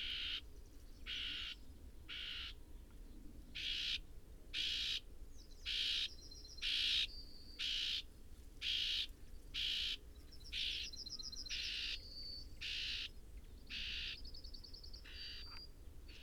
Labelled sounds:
Common Whitethroat (Curruca communis)
- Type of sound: call